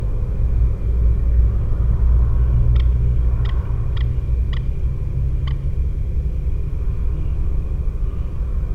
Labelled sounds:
Common Moorhen (Gallinula chloropus)
- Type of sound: nocturnal flight call
- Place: Devesa de L'Albufera, Valencia, Spain
- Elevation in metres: 0
- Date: 2022-06-23 02:00